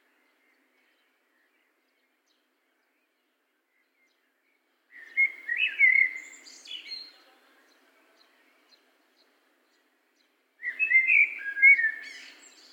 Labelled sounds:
Common Blackbird (Turdus merula)